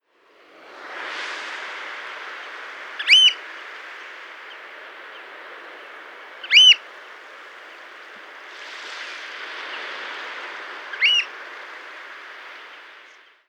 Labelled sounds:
Eurasian Oystercatcher (Haematopus ostralegus)
- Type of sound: flight call
- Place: Dverberg, Andøy, Nordland, Norway
- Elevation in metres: 0
- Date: 2021-06-18 17:20